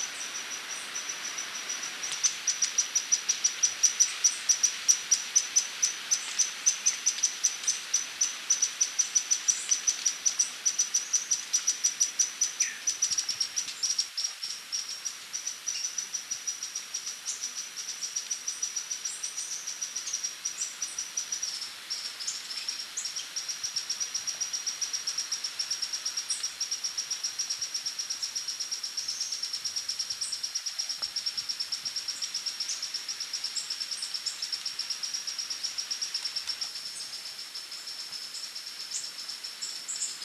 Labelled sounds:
Long-tailed Woodnymph (Thalurania watertonii)
- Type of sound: song